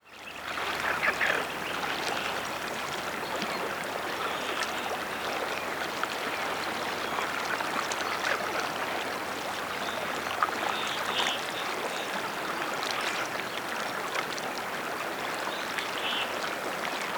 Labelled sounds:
Tufted Duck (Aythya fuligula)
- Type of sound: call
- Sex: female, male
- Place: Kallvik, Helsinki, Uusimaa, Finland
- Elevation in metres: 0
- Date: 2021-03-26 06:40
- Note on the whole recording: Calls from display: harsh calls of females and faint, higher sounds of males. The sounds of the males are a bit hard to hear through the waves